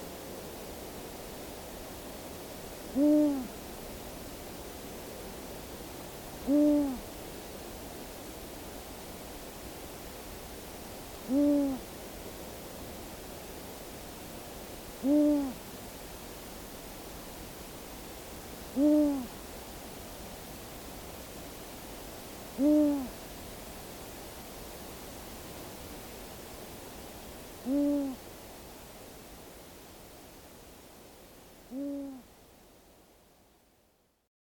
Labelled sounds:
Long-eared Owl (Asio otus)
- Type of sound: song